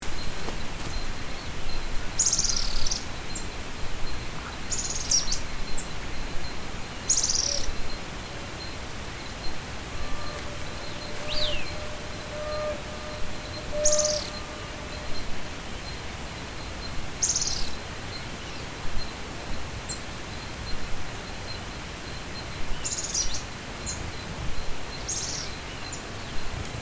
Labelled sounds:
Agile Tit-Tyrant (Uromyias agilis)
- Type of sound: song
- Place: Reserva Guaquira, Vereda Pueblo Nuevo, Ubaque, Cundinamarca, Colombia
- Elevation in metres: 2800
- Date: 2017-03-19 15:00
- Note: Another cut of male in XC406053 but 1 minute later